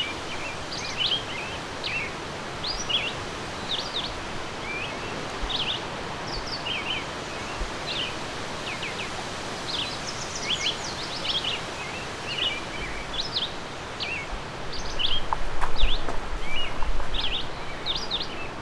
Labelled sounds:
Red-eyed Vireo (Vireo olivaceus)
- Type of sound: song